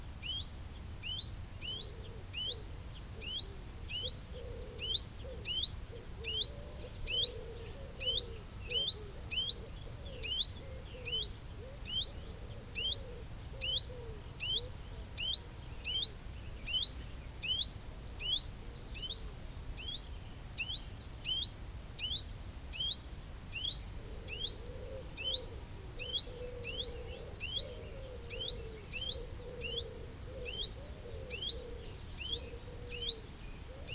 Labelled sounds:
Common Chiffchaff (Phylloscopus collybita)
- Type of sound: call
- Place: Ryedale District (near Helperthorpe), North Yorkshire, England, United Kingdom
- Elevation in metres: 80
- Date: 2016-07-16 06:32